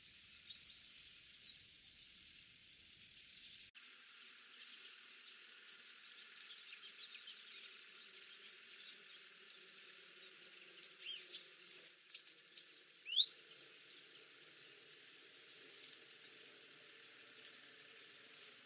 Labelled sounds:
Great Tit (Parus major)